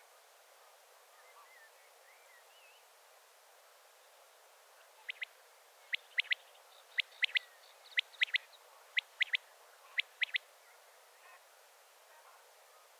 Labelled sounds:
Common Quail (Coturnix coturnix)
- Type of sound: song